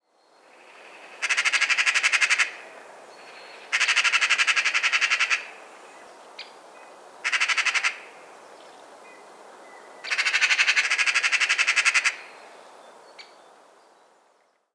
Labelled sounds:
Eurasian Magpie (Pica pica)
- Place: Vartiokylänlahti, Helsinki, Uusimaa, Finland
- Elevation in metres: 0
- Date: 2022-02-28 10:25
- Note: "Kha-kha-kha" -staccato calls